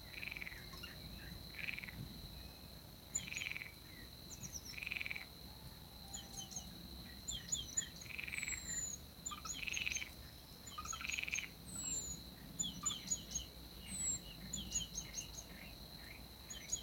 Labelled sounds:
Eurasian Penduline Tit (Remiz pendulinus)
- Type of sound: song